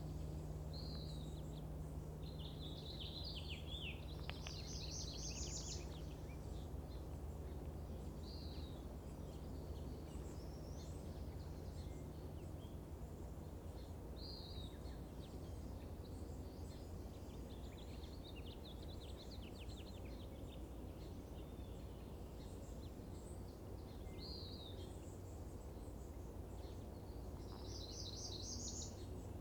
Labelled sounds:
Northern Parula (Setophaga americana)
- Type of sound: song